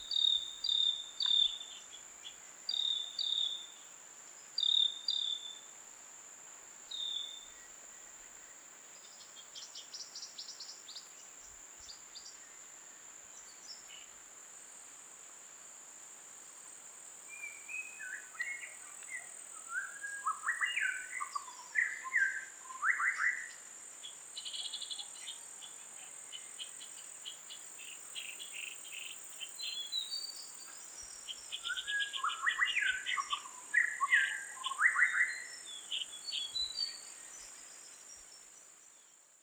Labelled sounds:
Dark-necked Tailorbird (Orthotomus atrogularis)
- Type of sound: call
- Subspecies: nitidus
- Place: Vieng Xai (caves area), Houaphanh Province, Laos
- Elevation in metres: 900
- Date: 2020-06-23 16:00
- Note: At base of limestone hill, lightly wooded area on edge of fields/gardens. Dark-necked Tailorbird? >> ID confirmed by Jelle Scharringa